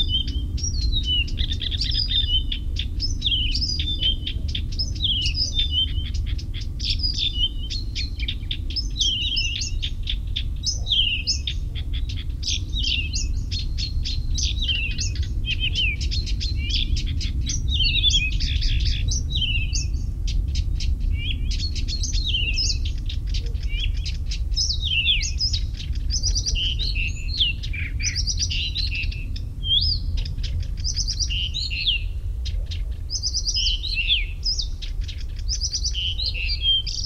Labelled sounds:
Blyth's Reed Warbler (Acrocephalus dumetorum)